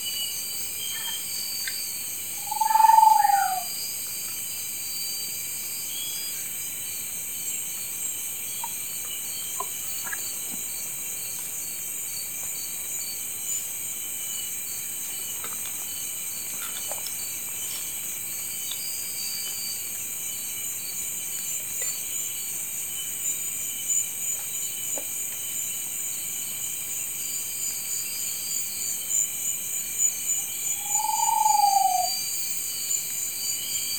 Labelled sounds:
Choco Screech Owl (Megascops centralis)
- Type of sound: song
- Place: El Paujil ProAves Reserve, Santander, Colombia
- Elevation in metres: 190
- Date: 2019-08-10 18:30